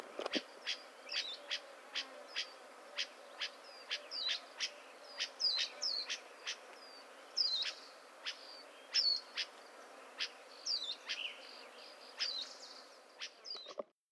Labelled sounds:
White-spectacled Bulbul (Pycnonotus xanthopygos)
- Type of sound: call
- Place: Ayn Hamran, Dhofar Governorate, Oman
- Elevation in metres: 110
- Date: 2021-11-08 09:30